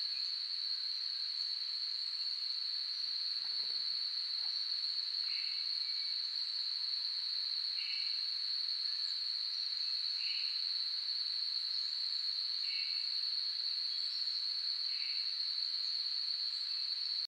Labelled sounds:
Azure-rumped Tanager (Poecilostreptus cabanisi)